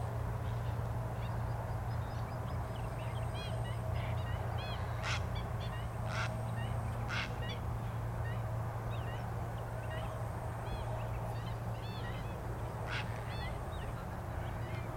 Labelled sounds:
Purple Heron (Ardea purpurea)
- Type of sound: flight call